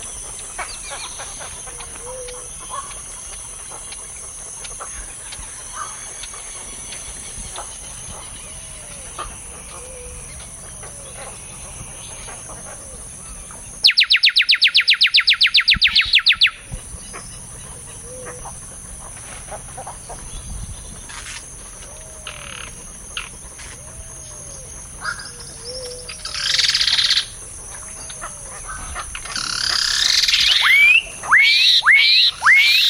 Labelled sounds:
Black-capped Donacobius (Donacobius atricapilla)
- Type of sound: song